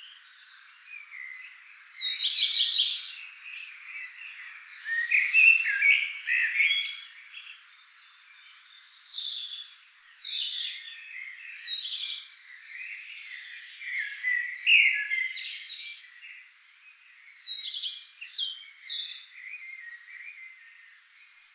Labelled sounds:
Common Redstart (Phoenicurus phoenicurus)